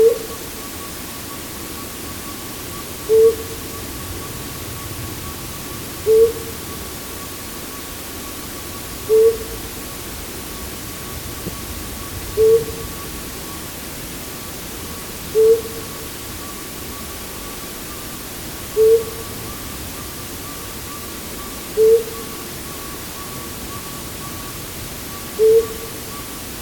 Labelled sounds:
Flammulated Owl (Psiloscops flammeolus)
- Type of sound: song